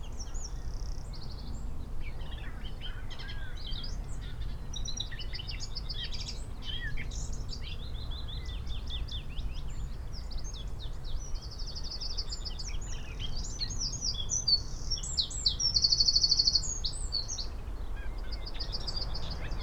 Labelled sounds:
Eurasian Blackcap (Sylvia atricapilla)
- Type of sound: song